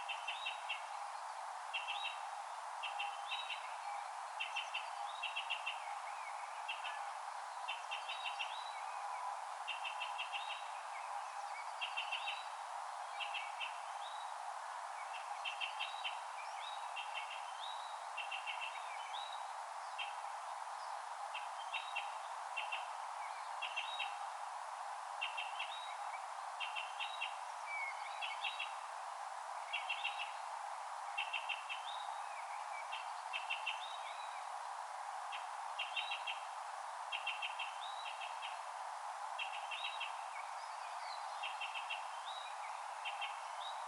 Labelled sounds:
Red Crossbill (Loxia curvirostra)
- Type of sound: call